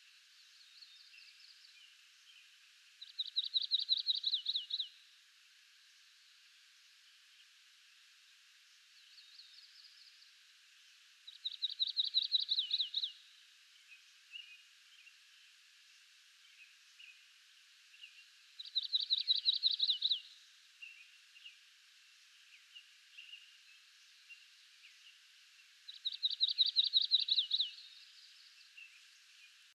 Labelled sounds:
Audubon's Warbler (Setophaga auduboni)
- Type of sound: song